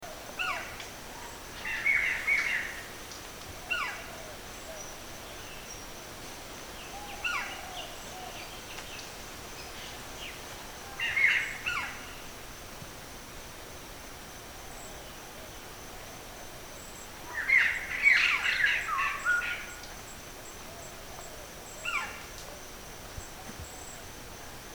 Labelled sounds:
White-bellied Woodpecker (Dryocopus javensis)
- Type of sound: call
- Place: Andong Bor Community Forest, Oddar Meanchey Province, Cambodia
- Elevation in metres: 65
- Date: 2010-11-08 06:30